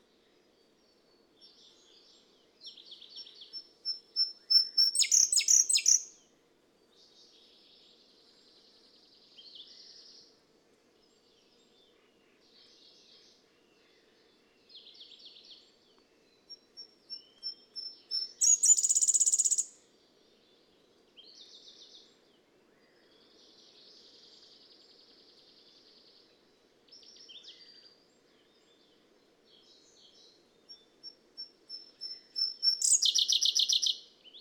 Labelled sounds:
Indian Blue Robin (Larvivora brunnea)
- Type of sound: song